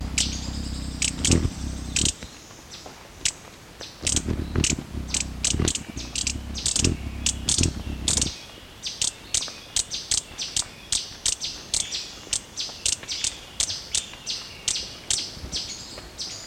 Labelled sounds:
Speckled Hummingbird (Adelomyia melanogenys)
- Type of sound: call
- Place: Zona Amortiguación PNN Cueva de los Guacharos, El Diviso, Acevedo, Huila, Colombia
- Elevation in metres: 1950
- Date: 2005-08-17